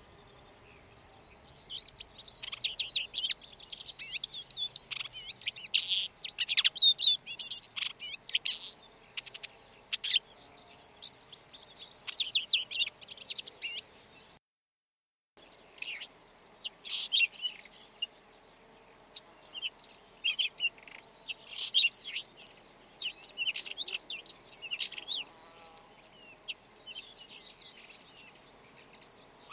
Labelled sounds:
Red-backed Shrike (Lanius collurio)